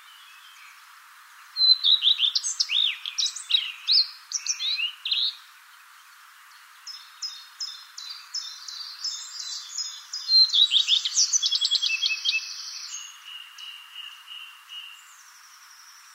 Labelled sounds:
Common Redstart (Phoenicurus phoenicurus)
- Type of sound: song